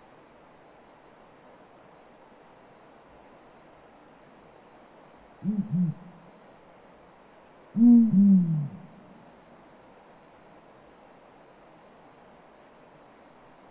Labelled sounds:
Blakiston's Fish Owl (Bubo blakistoni)
- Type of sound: duet